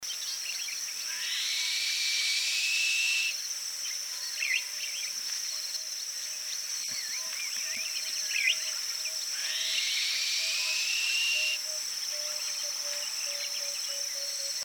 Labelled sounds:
Black-winged Kite (Elanus caeruleus)
- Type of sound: call
- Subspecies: caeruleus
- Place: Dakacha general Area, Kilifi County, Kenya
- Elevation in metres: 50
- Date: 2018-12-06 07:17
- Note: Full-grown immature hissing from a high perch